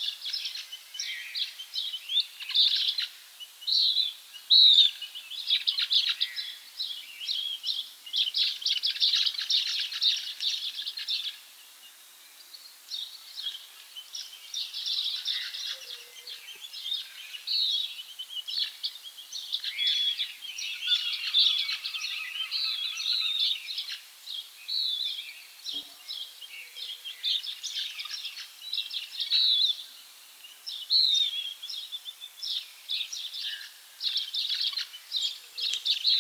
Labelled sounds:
Western Wood Pewee (Contopus sordidulus)